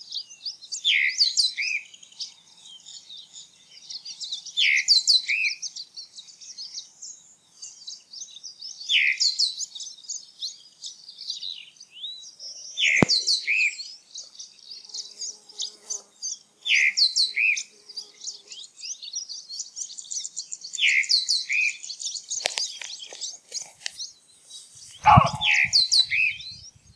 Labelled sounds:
Groundscraper Thrush (Turdus litsitsirupa)
- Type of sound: call